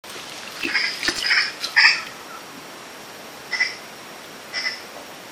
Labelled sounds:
Lettered Aracari (Pteroglossus inscriptus)
- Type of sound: song
- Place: Porto Franco, Maranhão Ecopousada Brasil, Brazil
- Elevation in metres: 280
- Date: 2018-07-11 8:18